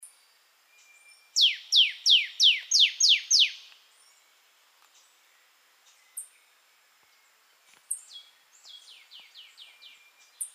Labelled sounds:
Green-backed Sparrow (Arremonops chloronotus)
- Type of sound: call, song
- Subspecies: chloronotus
- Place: Reserva de la Biosfera Selva el Ocote, Chiapas, Mexico
- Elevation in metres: 800
- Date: 2015-03-20 09:27